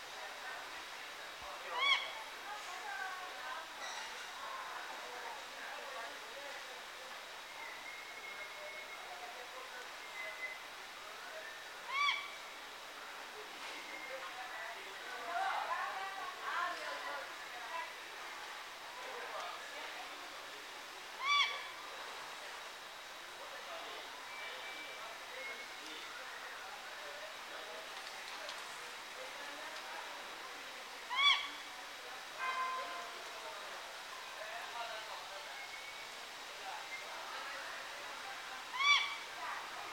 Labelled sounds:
Stygian Owl (Asio stygius)
- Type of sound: call